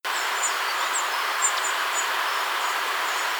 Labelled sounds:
Hawfinch (Coccothraustes coccothraustes)
- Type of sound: flight call
- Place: Baikal Ringing Station, Tankhoy, Irkutsk, Russian Federation
- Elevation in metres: 440
- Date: 2018-05-16 05:39